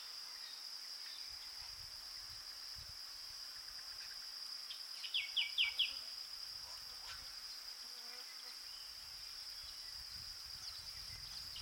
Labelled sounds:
African Yellow Warbler (Iduna natalensis)